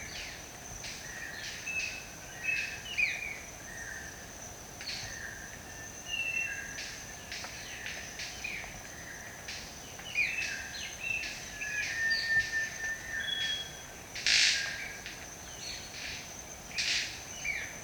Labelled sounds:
Golden-collared Manakin (Manacus vitellinus)
- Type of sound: song